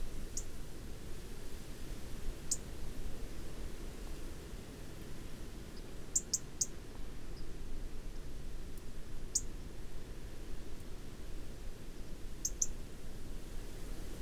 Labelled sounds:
European Robin (Erithacus rubecula)
- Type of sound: call
- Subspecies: melophilus
- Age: adult
- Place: Ryedale District, (near West Lutton), North Yorkshire, England, United Kingdom
- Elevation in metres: 90
- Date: 2020-09-08 08:41
- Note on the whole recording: Robin call ... dpa 4060s in parabolic to MixPre3 ... not edited ... background noise